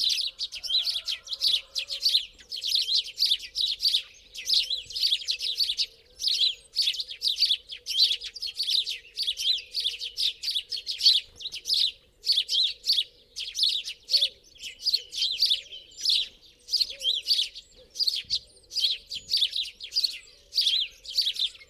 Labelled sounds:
House Sparrow (Passer domesticus)
- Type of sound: call